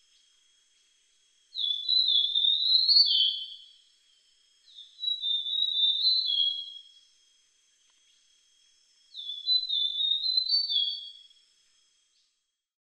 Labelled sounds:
Brown Fulvetta (Alcippe brunneicauda)